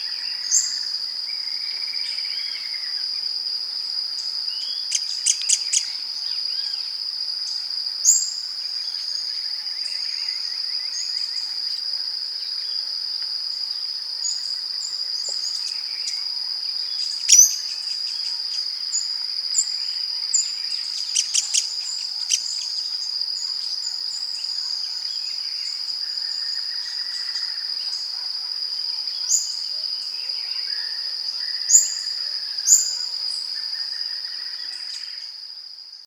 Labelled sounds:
Minas Gerais Tyrannulet (Phylloscartes roquettei)
- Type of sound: call, song, introduction to song and calls
- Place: Pirapora, MG. Córrego dos Ovos, Brazil
- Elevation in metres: 540
- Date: 2002-02-11 07:35